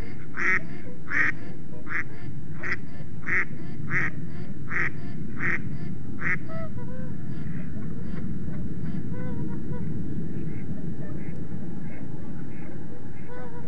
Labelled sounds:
Mallard (Anas platyrhynchos)
- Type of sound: call